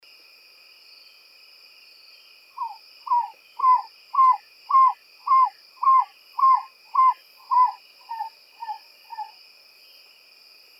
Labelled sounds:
African Barred Owlet (Glaucidium capense)
- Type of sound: song
- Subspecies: ngamiense
- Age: adult
- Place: Kruger Park (near Kruger National Park), Mopani, Limpopo, South Africa
- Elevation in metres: 240
- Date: 2009-01-29 22:00